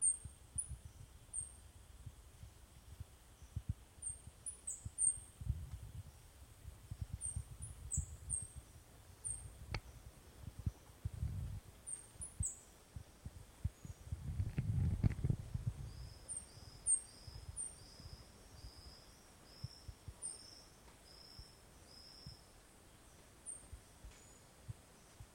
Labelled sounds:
Tooth-billed Hummingbird (Androdon aequatorialis)
- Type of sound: song, display song
- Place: Ecuador Esmeraldas: Reserva Jatun Sacha de Bilsa, Ecuador
- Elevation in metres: 550
- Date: 2009-10-04 12:35